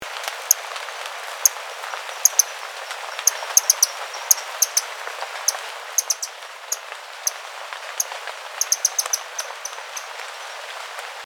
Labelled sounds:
Brown Inca (Coeligena wilsoni)
- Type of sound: call
- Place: Cristal, Esmeraldas, Ecuador
- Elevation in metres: 1600
- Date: 2008-01-19 11:00
- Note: calls from a bird that inspected me at close range